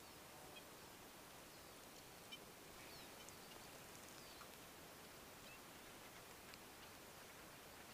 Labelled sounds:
Citril Finch (Carduelis citrinella)
- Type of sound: flight call
- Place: Roccabruna, Provincia di Cuneo, Piemonte, Italy
- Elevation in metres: 1700
- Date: 2017-10-15 08:00